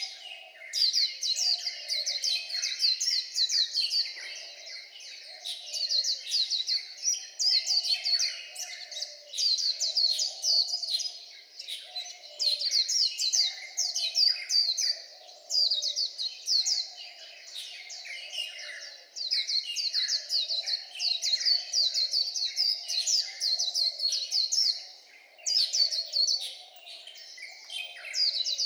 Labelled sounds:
Swinhoe's White-eye (Zosterops simplex)
- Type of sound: dawn song